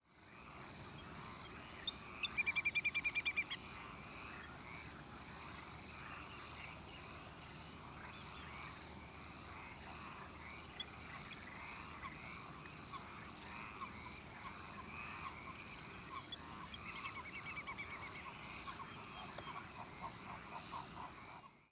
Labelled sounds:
Little Grebe (Tachybaptus ruficollis)
- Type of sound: nocturnal flight call
- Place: Villeneuve-lès-Maguelone, Hérault, Occitanie, France
- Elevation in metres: 0
- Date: 2020-06-11 02:00